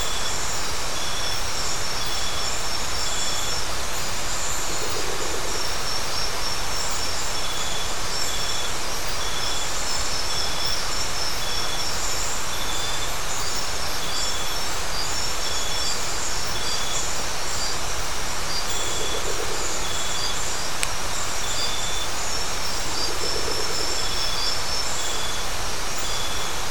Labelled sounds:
Band-bellied Owl (Pulsatrix melanota)
- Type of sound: song